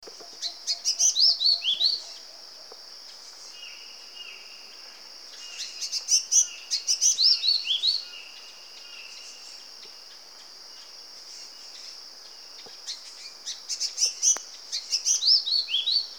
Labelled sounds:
Grey-green Scrubwren (Aethomyias arfakianus)
- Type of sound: song
- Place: Syabouri, Arfak Mountains, Indonesia
- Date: 2019-08-10 16:05